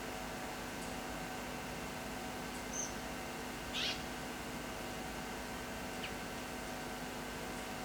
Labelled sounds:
Brambling (Fringilla montifringilla)
- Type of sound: nocturnal flight call
- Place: Dunkerque, Nord, Hauts-de-France, France
- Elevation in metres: 10
- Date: 2022-05-03 02:38